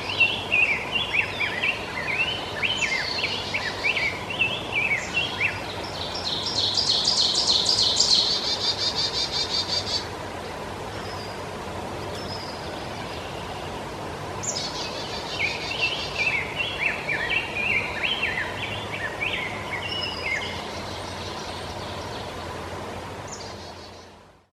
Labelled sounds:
Rose-breasted Grosbeak (Pheucticus ludovicianus)
- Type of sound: song